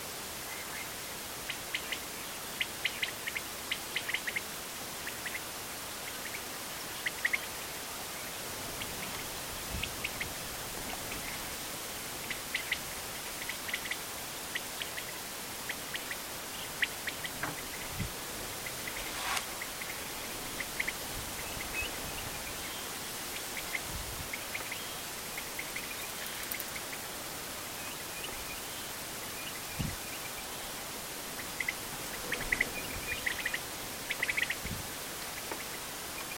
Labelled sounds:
Common Quail (Coturnix coturnix)
- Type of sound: call
- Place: Colesberg, Bo-Karoo, Northern Cape, South Africa
- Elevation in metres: 1400
- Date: 2018-03-10 09:30